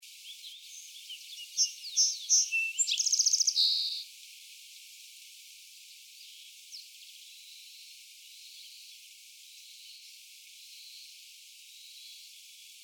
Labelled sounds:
Song Sparrow (Melospiza melodia)
- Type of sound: song
- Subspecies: fisherella
- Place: Wyman Canyon, White Mountains, Inyo, California, United States
- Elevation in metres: 2400
- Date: 2000-06-03